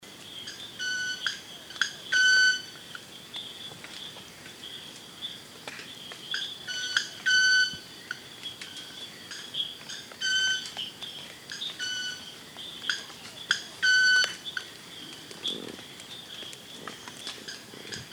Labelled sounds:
Club-winged Manakin (Machaeropterus deliciosus)
- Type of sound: lek song, calls
- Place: Pichincha: ridge between Río Mindo and Río Nambillo, 3 km SE Mindo, Ecuador
- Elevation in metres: 1600
- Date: 1995-12-04 07:10